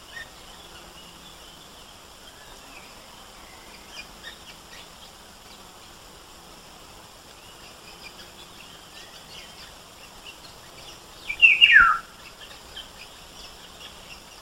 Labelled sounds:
Eurasian Golden Oriole (Oriolus oriolus)
- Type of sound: song